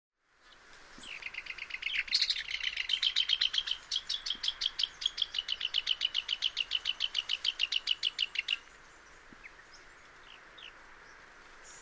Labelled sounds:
Brown-headed Honeyeater (Melithreptus brevirostris)
- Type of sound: song
- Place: Anglesea, Victoria, Australia
- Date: 2023-10-13 11:00